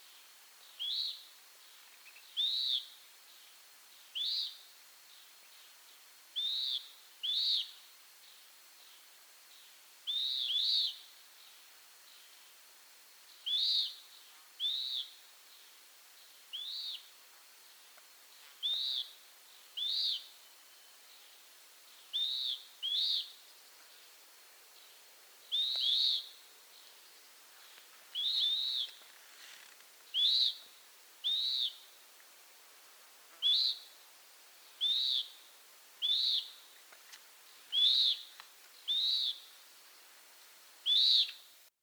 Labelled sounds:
Western Wood Pewee (Contopus sordidulus)
- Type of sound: call